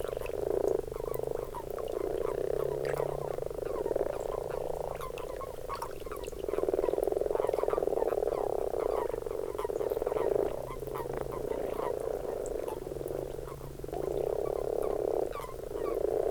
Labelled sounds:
Common Frog (Rana temporaria)
- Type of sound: advertisement call